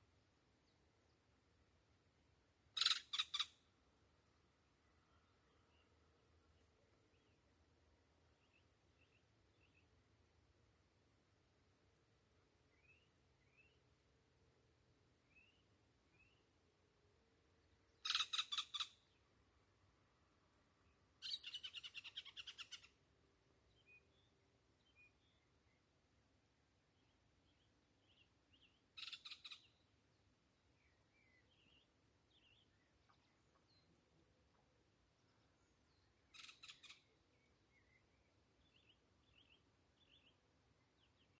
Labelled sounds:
Pallid Harrier (Circus macrourus)
- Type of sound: alarm call